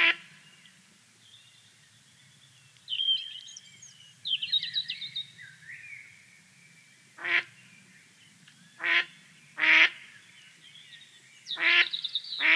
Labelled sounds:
Mallard (Anas platyrhynchos)
- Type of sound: call